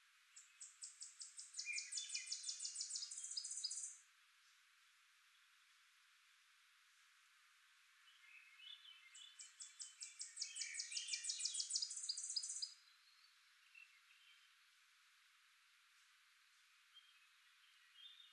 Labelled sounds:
Tennessee Warbler (Leiothlypis peregrina)
- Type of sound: song